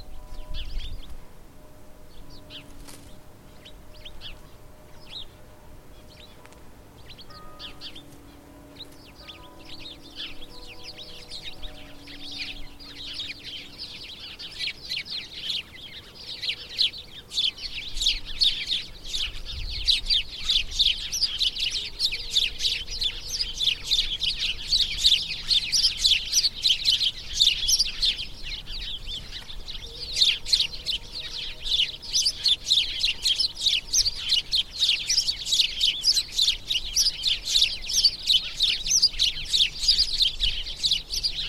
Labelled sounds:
House Sparrow (Passer domesticus)